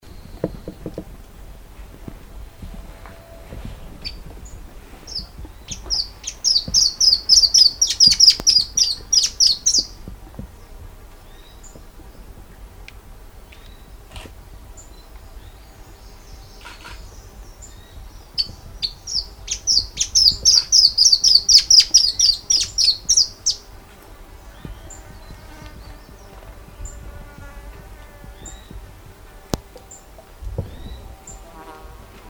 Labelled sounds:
Chestnut-bellied Flowerpiercer (Diglossa gloriosissima)
- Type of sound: song
- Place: Parque Natural Tatama, Colombia
- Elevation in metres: 2400
- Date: 2013-03-26 06:30